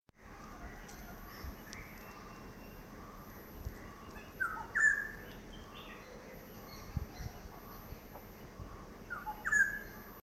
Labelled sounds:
Black-hooded Oriole (Oriolus xanthornus)
- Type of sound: song
- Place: Bardez (near Penha de França), North Goa, Goa, India
- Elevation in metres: 40
- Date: 2018-05-24 18:35